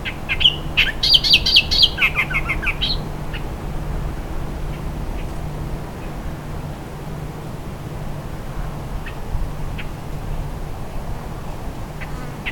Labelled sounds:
Nauru Reed Warbler (Acrocephalus rehsei)
- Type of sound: song